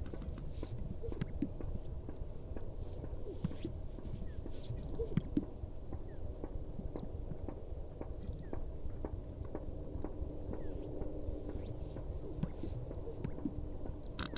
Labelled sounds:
Sage Grouse (Centrocercus urophasianus)
- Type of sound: tail rattle